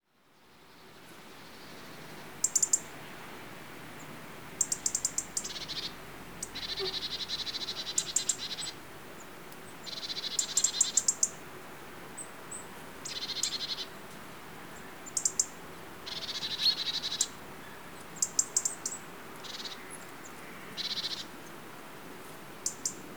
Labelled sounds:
Marsh Tit (Poecile palustris)
- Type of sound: alarm call, call
- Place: Gemeinde Schlins (near Schlins), Feldkirch, Vorarlberg, Austria
- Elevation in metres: 550
- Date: 2021-12-17 12:00
- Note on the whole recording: ZOOM H4n pro (+Windshield) hidden on the ground, garden, forest edge